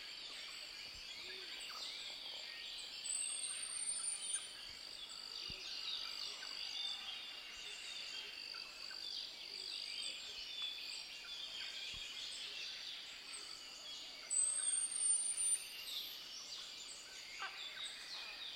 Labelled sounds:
Timor Stubtail (Urosphena subulata)
- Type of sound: song
- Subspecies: undescribed
- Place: Lakawahi area, southern peninsula, Romang Island, Indonesia
- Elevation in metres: 300
- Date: 2010-10-24 08:30